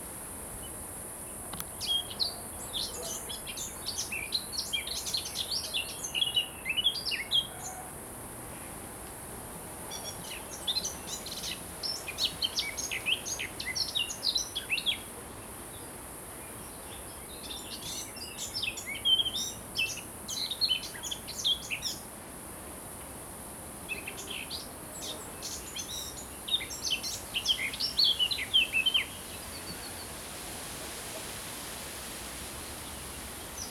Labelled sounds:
Eurasian Blackcap (Sylvia atricapilla)
- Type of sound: song
- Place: Marseille, Bouches-du-Rhone, Provence-Alpes-Côte d'Azur, France
- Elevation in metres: 90
- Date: 2014-06-04 14:00